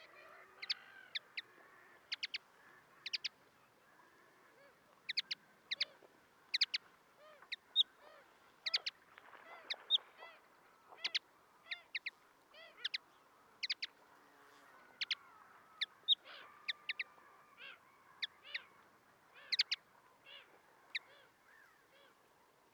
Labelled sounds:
Common Linnet (Linaria cannabina)